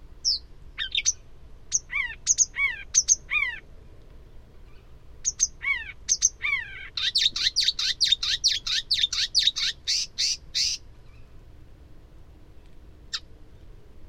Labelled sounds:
Marsh Warbler (Acrocephalus palustris)